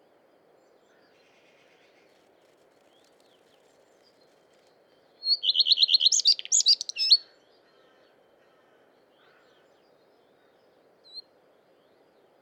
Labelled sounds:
Common Redstart (Phoenicurus phoenicurus)